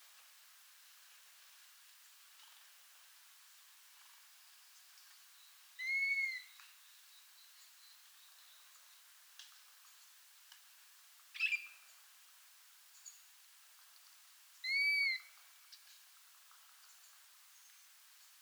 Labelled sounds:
Dusky-capped Flycatcher (Myiarchus tuberculifer)
- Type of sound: call